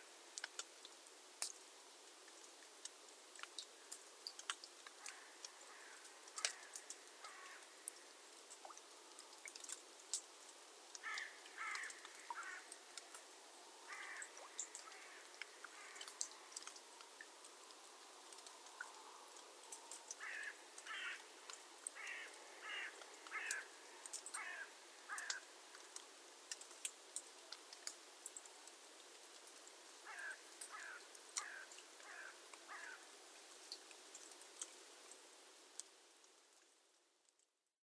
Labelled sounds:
Hooded Crow (Corvus cornix)
- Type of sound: call